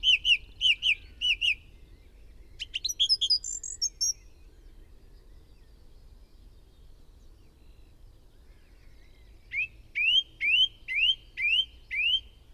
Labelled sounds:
Song Thrush (Turdus philomelos)
- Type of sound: song
- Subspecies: clarkei
- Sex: male
- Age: adult
- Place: Ryedale District (near Helperthorpe), North Yorkshire, England, United Kingdom
- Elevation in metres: 90
- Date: 2021-05-13 07:45
- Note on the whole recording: Song thrush song ... dpa 4060s in a parabolic to MixPre3 ... background noise